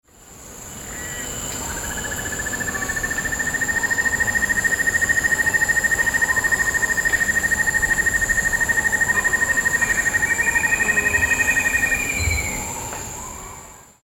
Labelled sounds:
White-necked Puffbird (Notharchus hyperrhynchus)
- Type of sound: song
- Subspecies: hyperrhynchus
- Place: Esmeraldas: Playa de Oro, village and vicinity, Río Santiago, Ecuador
- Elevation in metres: 300